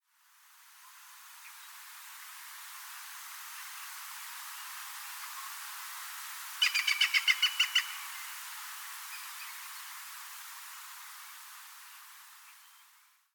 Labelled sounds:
European Green Woodpecker (Picus viridis)
- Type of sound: call
- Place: Vigonza, Provincia di Padova, Veneto, Italy
- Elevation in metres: 10
- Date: 2017-07-01 08:00